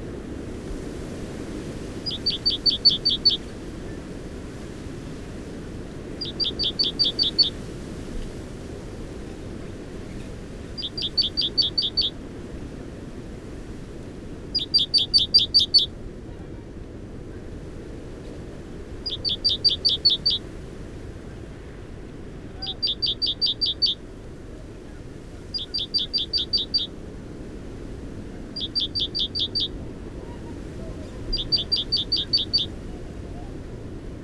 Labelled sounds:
Great Tit (Parus major)
- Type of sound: call